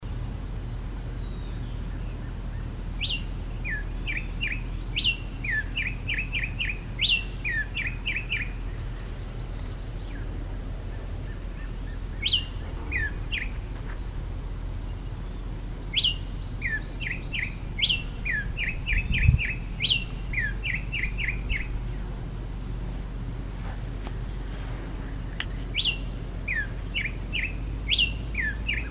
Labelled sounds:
Black-striped Sparrow (Arremonops conirostris)
- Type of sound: song
- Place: Cumaribo, Vichada, Colombia
- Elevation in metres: 110
- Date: 2008-10-10 07:30